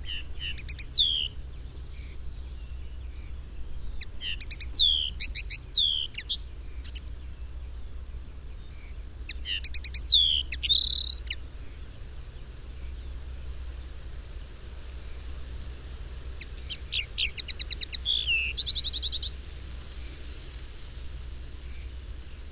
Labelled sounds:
Common Linnet (Linaria cannabina)